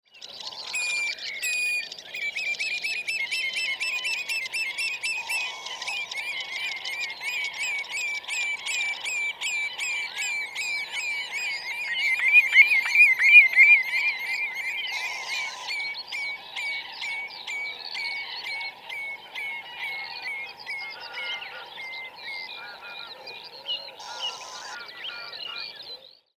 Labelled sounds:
Common Redshank (Tringa totanus)
- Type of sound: call, flight call, wings
- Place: Masovian Voivodeship, Poland
- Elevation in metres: 110
- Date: 2020-04-23 08:00